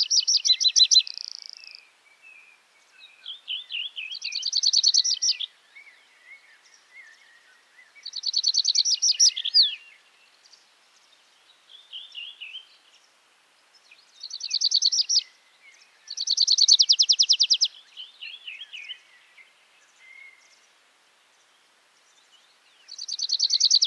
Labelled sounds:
Tree Pipit (Anthus trivialis)
- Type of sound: song